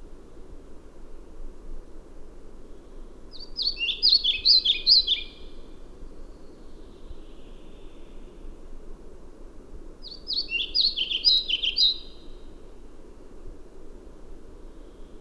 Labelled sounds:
European Pied Flycatcher (Ficedula hypoleuca)